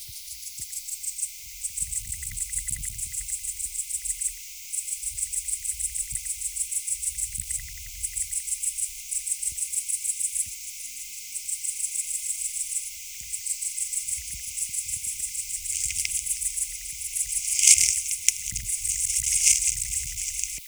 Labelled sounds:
Sandow's Sluggish snout -nose (Mygalopsis sandowi)
- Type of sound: calling song
- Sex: male
- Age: adult
- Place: West Stirling Range National Park, Red Gum Spring, Australia
- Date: 1989-04-19
- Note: Filename: mysa8901.wav; tape: TDK SA-X90 IECII/TypeII; tape no.: S1/89B